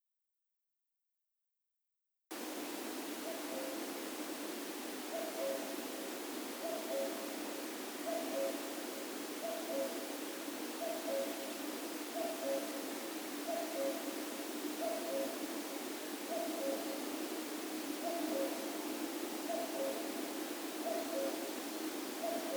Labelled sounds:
Common Cuckoo (Cuculus canorus)
- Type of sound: song